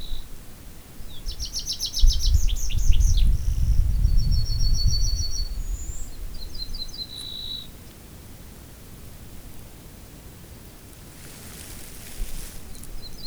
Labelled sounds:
Yellowhammer (Emberiza citrinella)
- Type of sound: song